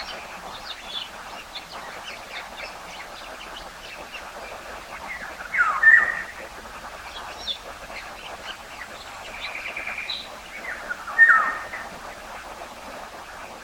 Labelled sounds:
Eurasian Golden Oriole (Oriolus oriolus)
- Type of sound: song